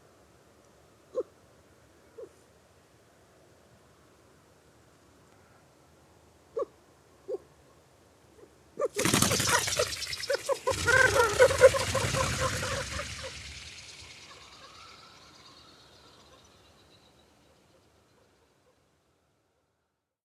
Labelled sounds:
Black Grouse (Lyrurus tetrix)
- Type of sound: song